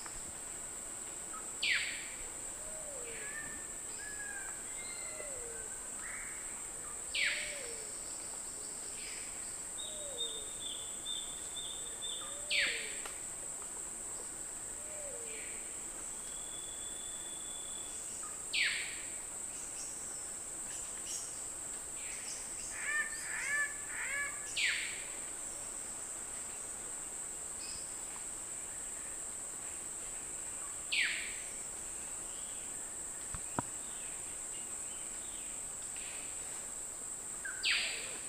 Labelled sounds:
Black-sided Robin (Poecilodryas hypoleuca)
- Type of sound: song